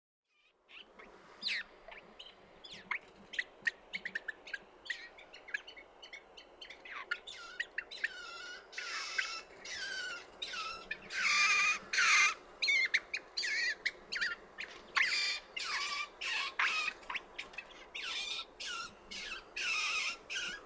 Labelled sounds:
Siberian Jay (Perisoreus infaustus)
- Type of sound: song
- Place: Folldal, Hedmark, Norway
- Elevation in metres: 900
- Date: 2013-08-01 08:00